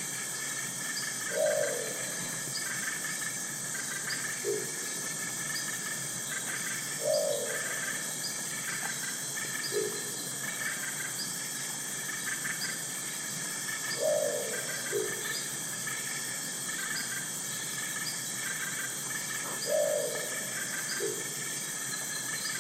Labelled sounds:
Crested Owl (Lophostrix cristata)